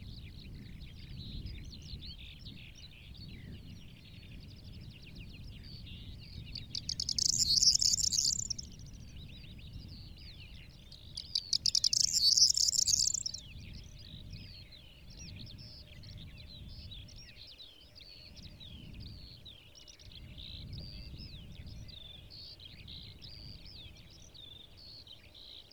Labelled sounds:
Corn Bunting (Emberiza calandra)
- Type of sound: song